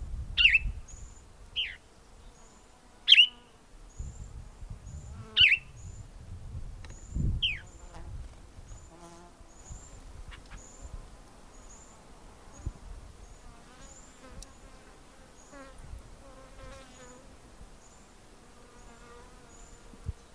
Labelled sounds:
Grey Vireo (Vireo vicinior)